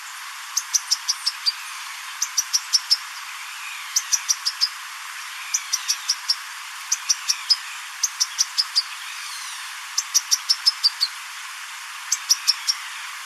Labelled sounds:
Ashy Flycatcher (Muscicapa caerulescens)
- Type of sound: song
- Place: Port Alfred, Western District, Eastern Cape, South Africa
- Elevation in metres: 90
- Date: 2015-04-25 12:28
- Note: Wind and river noise filtered